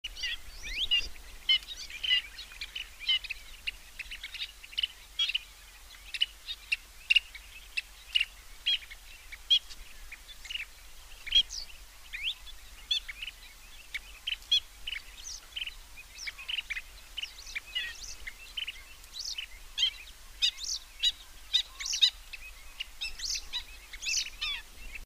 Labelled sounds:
Kentish Plover (Charadrius alexandrinus)
- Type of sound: call
- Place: salinas de bonanza, sanlúcar de barrameda, cádiz, andalucía, Spain
- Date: 2016-08-07
- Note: Grabado por audiotrampeo en una tabla de cristalización de salinas